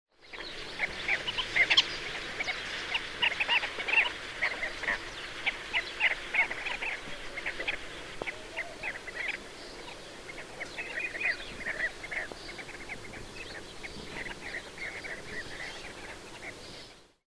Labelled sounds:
Chestnut-bellied Sandgrouse (Pterocles exustus)
- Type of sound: flight call
- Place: Oman, Mudayy
- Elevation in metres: 550
- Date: 2023-01-24 09:30